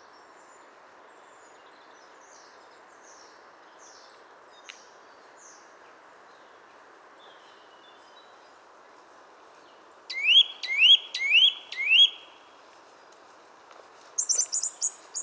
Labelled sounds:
Song Thrush (Turdus philomelos)
- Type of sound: song